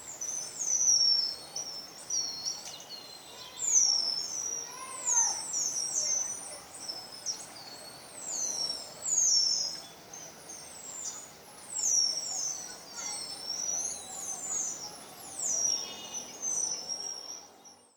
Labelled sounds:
Bronzed Cowbird (Molothrus aeneus)
- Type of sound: call